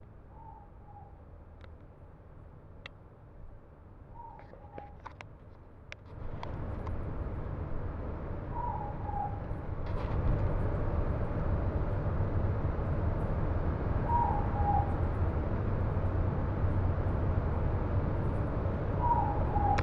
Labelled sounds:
Morepork (Ninox novaeseelandiae)
- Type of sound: call
- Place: Wellington, Wellington City, Wellington, New Zealand
- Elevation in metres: 50
- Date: 2015-03-08 21:00